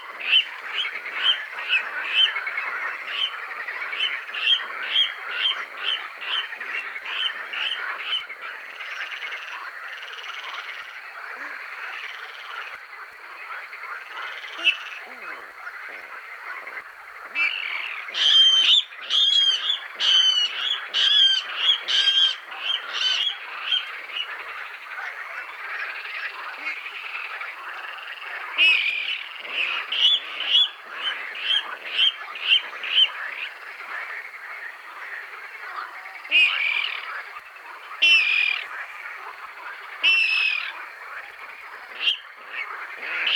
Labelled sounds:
Water Rail (Rallus aquaticus)
- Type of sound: call